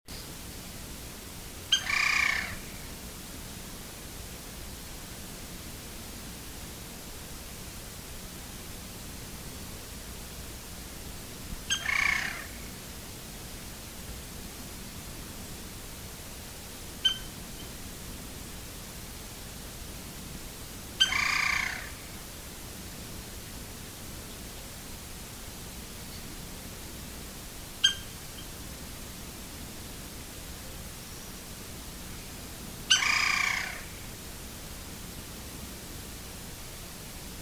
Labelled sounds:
Lineated Woodpecker (Dryocopus lineatus)
- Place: PNN Tayrona, sectores Cañaveral y Arrecifes, Colombia
- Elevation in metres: 155
- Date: 1996-01-09